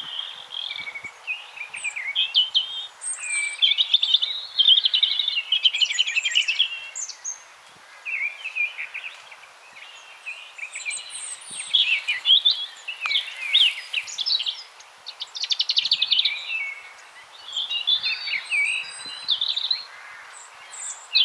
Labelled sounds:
European Robin (Erithacus rubecula)
- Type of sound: song